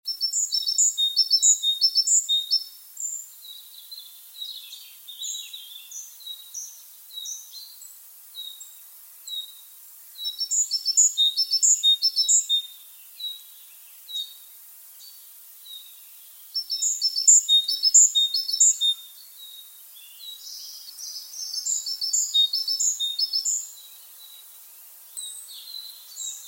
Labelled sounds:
Great Tit (Parus major)
- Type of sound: song
- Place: Mata do Camarido, Caminha, Viana do Castelo, Portugal
- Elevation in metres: 10
- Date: 2022-07-03 11:57